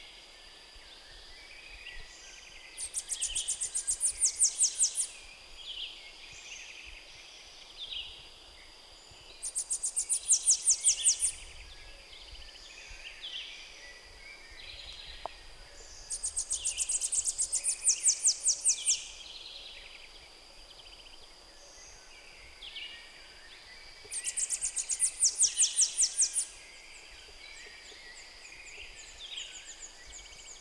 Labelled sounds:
Bananaquit (Coereba flaveola)
- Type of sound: song